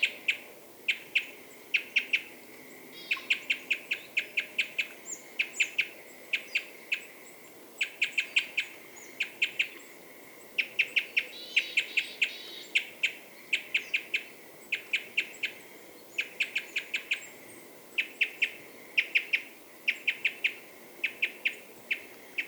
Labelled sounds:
Parrot Crossbill (Loxia pytyopsittacus)
- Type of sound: call